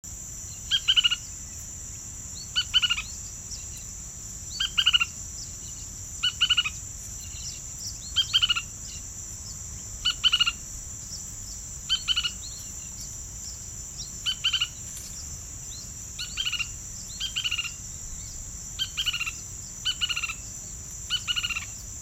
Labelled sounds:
Dark-breasted Spinetail (Synallaxis albigularis)
- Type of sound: song
- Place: Centro de Investigación y Conservación de Río Los Amigos (CICRA), Peru
- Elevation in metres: 260
- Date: 2018-08-12 11:00